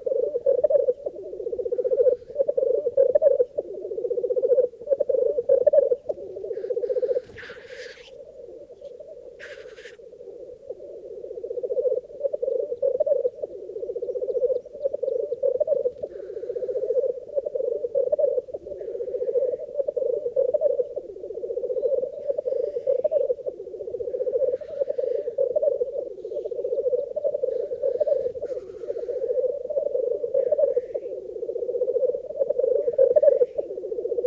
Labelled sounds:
Black Grouse (Lyrurus tetrix)
- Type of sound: display